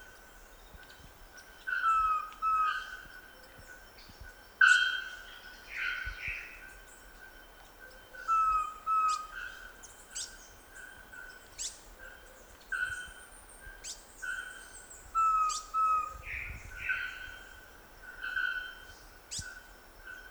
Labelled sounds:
East Brazilian Pygmy Owl (Glaucidium minutissimum)
- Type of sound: call